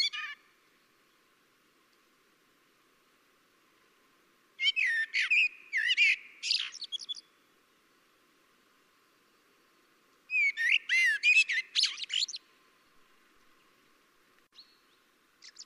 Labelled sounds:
Common Blackbird (Turdus merula)
- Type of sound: song